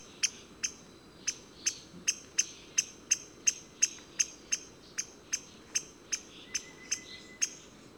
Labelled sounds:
White-eared Sibia (Heterophasia auricularis)
- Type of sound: call
- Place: Zhongzhiguan Trail, Taiwan
- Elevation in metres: 2300
- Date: 2021-02-25 11:00